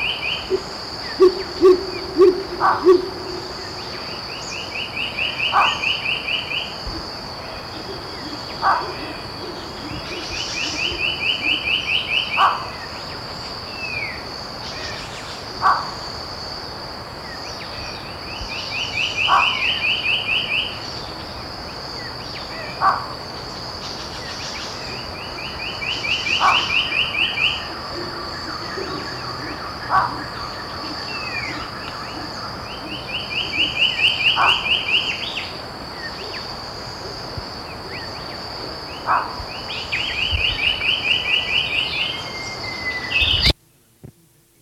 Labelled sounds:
Golden Fruit Dove (Ptilinopus luteovirens)
- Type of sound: call